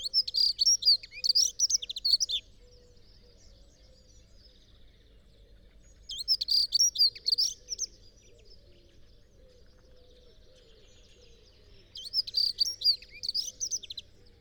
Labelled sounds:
Dunnock (Prunella modularis)
- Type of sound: song